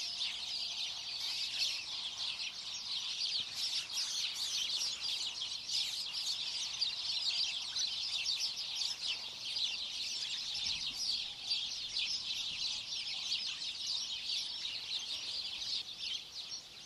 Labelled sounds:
Spanish Sparrow (Passer hispaniolensis)